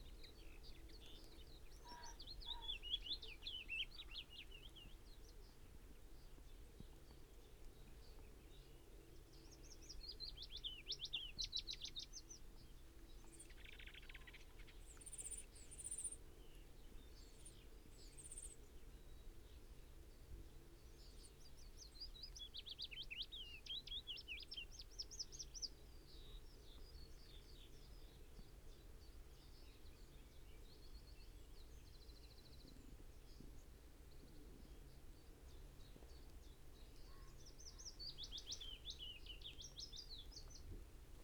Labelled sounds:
Willow Warbler (Phylloscopus trochilus)
- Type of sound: call, song
- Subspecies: trochilus
- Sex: male
- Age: adult
- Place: Ryedale District, (near West Lutton), North Yorkshire, England, United Kingdom
- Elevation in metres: 100
- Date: 2021-04-30 07:59
- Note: Willow warbler song ... call ... dpa 4060s in parabolic to MixPre3 ... not edited ... background noise